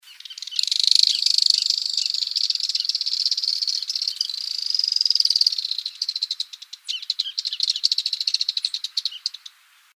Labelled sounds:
Great Spinetail (Synallaxis hypochondriaca)
- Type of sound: song
- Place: San Marcos, Peru
- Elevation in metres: 2400
- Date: 2010-12-17